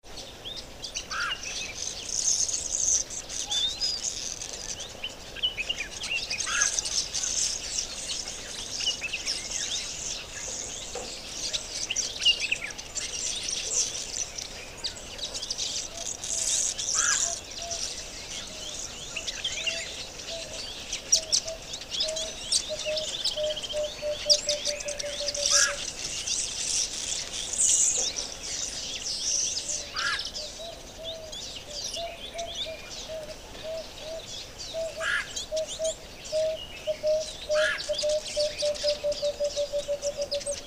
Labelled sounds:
Collared Palm Thrush (Cichladusa arquata)
- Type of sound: Contact call
- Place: South Luangwa National Park Home, Zambia
- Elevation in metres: 510
- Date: 2006-07-29 06:00
- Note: A contact growl